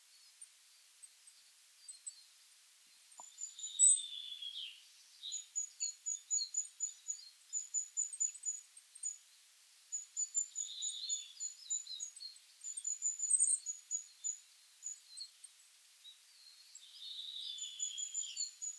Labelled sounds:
Goldcrest (Regulus regulus)
- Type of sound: song